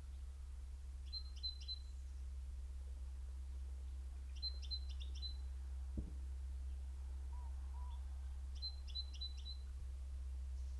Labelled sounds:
Great Tit (Parus major)
- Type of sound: call